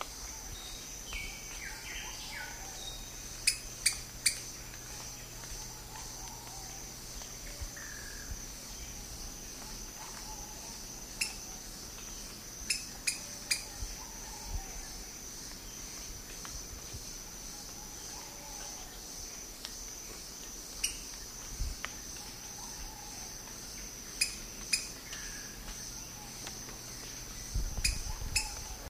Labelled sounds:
Helmeted Pygmy Tyrant (Lophotriccus galeatus)
- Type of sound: call